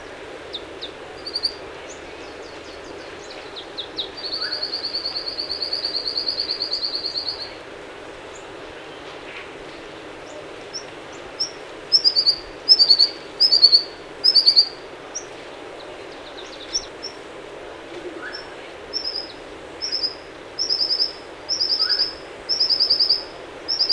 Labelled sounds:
White-throated Honeyeater (Melithreptus albogularis)
- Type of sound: call, song
- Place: Fraser Island, Fraser Coast Regional, Queensland, Australia
- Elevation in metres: 30
- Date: 2016-12-22 11:30
- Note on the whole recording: Several birds feeding in paperbark. Some background chatter from campers